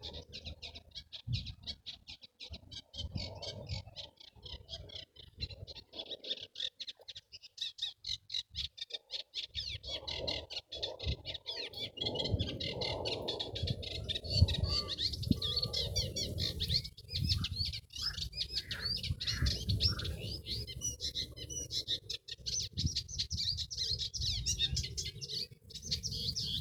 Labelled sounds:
Eurasian Reed Warbler (Acrocephalus scirpaceus)
- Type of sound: song